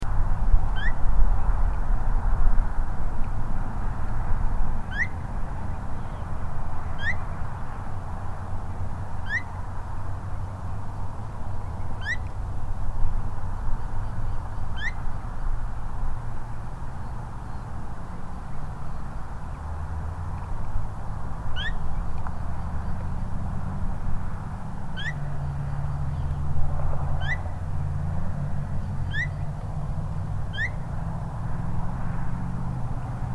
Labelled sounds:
Phainopepla (Phainopepla nitens)
- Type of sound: call
- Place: Greasewood County Park, Tucson, Pima County, Arizona, United States
- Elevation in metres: 750
- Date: 2014-01-04 13:55
- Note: Call notes from perched bird in creek drainage. Habitat is Sonoran desert scrubland